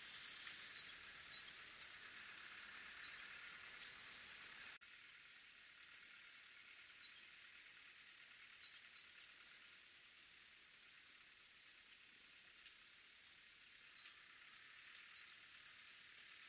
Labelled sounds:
Great Tit (Parus major)